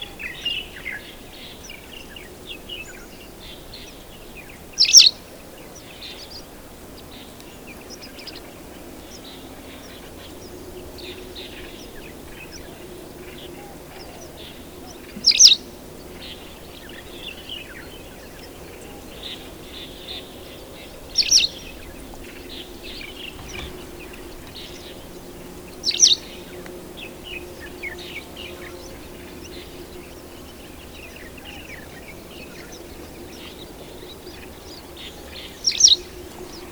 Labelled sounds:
White Wagtail (Motacilla alba)
- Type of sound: call